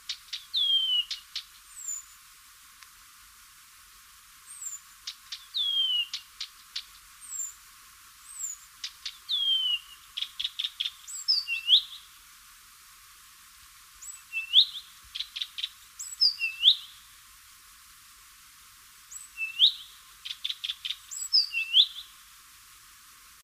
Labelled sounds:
Blyth's Reed Warbler (Acrocephalus dumetorum)
- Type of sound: song